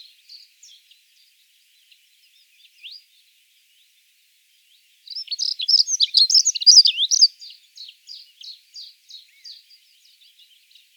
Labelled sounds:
Dunnock (Prunella modularis)
- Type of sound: song